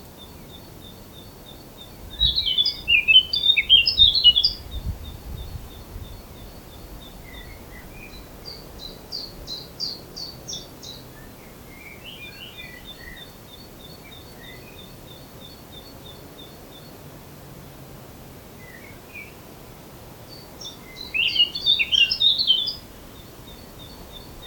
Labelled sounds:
Eurasian Blackcap (Sylvia atricapilla)
- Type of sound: song
- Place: Căpeți, Sovata, Mureș County, Romania
- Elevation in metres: 750
- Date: 2022-05-15 13:04